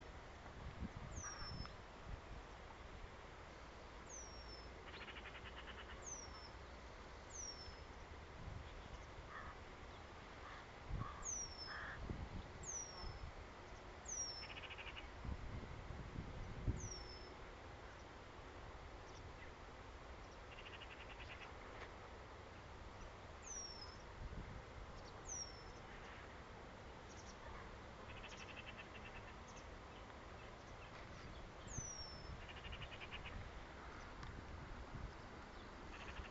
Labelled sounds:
Eurasian Penduline Tit (Remiz pendulinus)
- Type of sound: call
- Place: Novocheboksarsk, gorod Novocheboksarsk, Chuvashia, Russian Federation
- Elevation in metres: 60
- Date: 2013-08-23 10:00